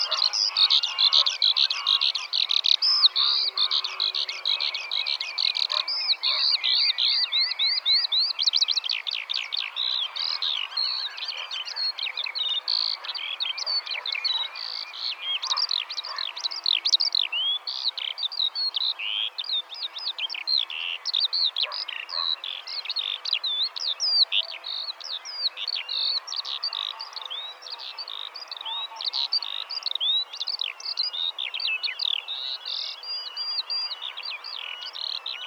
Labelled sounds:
Eurasian Skylark (Alauda arvensis)
- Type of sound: song
- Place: Arrondissement des Sables-d'Olonne (near Notre-Dame-de-Monts), Vendée, Pays de la Loire, Ala01, France
- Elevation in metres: 0
- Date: 2021-04-23 07:54